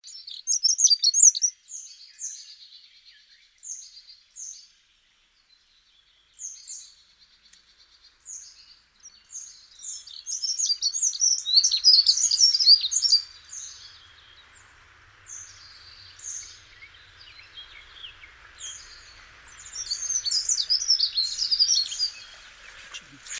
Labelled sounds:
Dunnock (Prunella modularis)
- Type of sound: song
- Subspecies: modularis
- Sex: male
- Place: Lazdijų seniūnija (near Virbalai), Lazdijų rajono savivaldybė, Alytaus apskritis, Lithuania
- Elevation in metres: 180
- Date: 2016-06-29 15:00